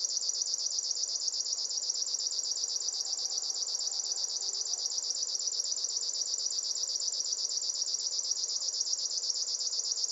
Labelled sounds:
River Warbler (Locustella fluviatilis)
- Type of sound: song